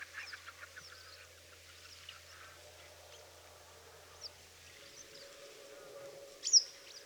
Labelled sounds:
Western Yellow Wagtail (Motacilla flava)
- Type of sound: flight call
- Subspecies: leucocephala
- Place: Durgun, Khovd, Mongolia
- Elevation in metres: 1200
- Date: 2022-09-03 09:00